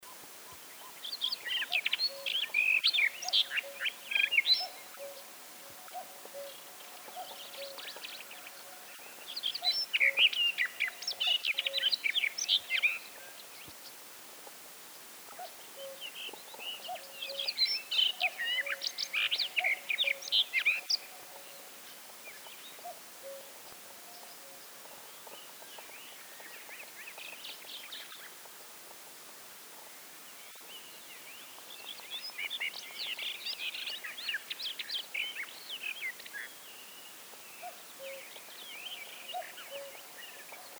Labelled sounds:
Barred Warbler (Curruca nisoria)
- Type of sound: song
- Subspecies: merzbacheri
- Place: Baga Bogt, Baruunbayan-Ulaan, Övörkhangai, Mongolia
- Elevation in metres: 2300
- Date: 2019-05-29 06:14